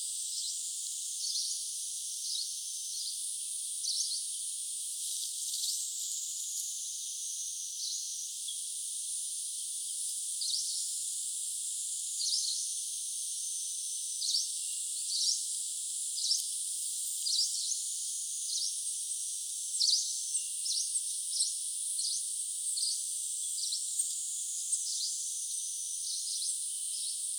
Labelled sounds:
Green Warbler (Phylloscopus nitidus)
- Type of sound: call
- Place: Diglipur_Seven_Families_small_village_north_Andaman_India, India
- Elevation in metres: 6
- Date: 2022-03-16 08:11